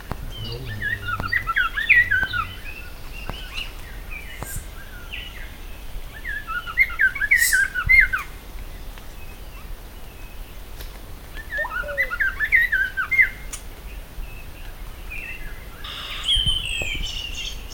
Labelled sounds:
African Hill Babbler (Sylvia abyssinica)
- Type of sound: song
- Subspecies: abyssinica
- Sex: male
- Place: Castle Lodge Mount Kenya, Kenya
- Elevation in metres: 2100
- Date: 2023-04-04 11:00